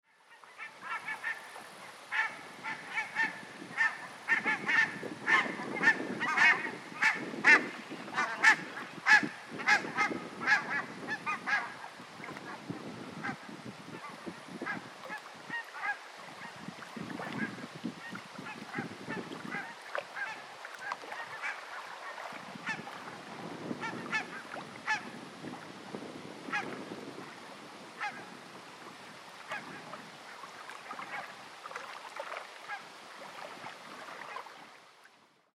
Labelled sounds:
Barnacle Goose (Branta leucopsis)
- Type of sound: flight call
- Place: Pikkala, Siuntio, Uusimaa, Finland
- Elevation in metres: 10
- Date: 2015-08-23 17:43
- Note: Zoom H1 Over 20 birds flying over me